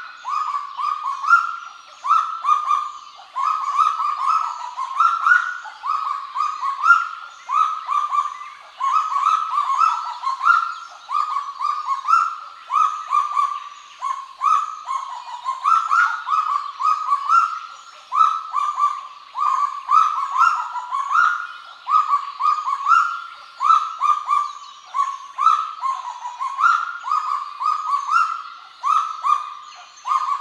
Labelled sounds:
Kagu (Rhynochetos jubatus)
- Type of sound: song